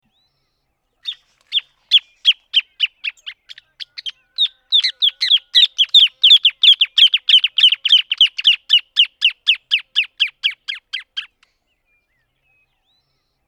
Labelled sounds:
Chestnut-backed Thornbird (Phacellodomus dorsalis)
- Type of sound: song
- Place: Hacienda Limón, west of Balsas, Cajamarca, Peru
- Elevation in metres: 2100
- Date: 2012-10-29 07:30
- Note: song duet in response to playback from the same pair as in XC116076